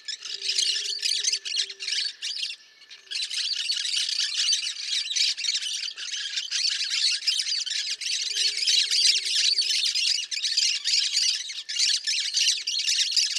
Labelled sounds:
Cliff Parakeet (Myiopsitta luchsi)
- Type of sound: call